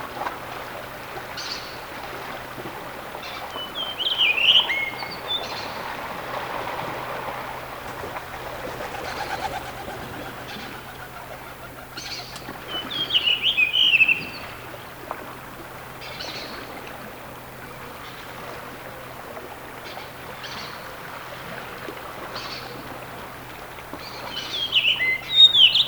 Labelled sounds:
Blue Rock Thrush (Monticola solitarius)